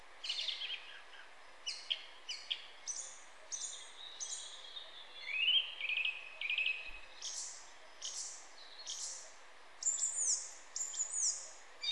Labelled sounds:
Song Thrush (Turdus philomelos)
- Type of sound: song
- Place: Bieszczady Mts., Gmina Cisna, leski, Podkarpackie Voivodeship, Poland
- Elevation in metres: 650
- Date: 2020-05-02 21:15
- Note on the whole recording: mixed forest, automatic record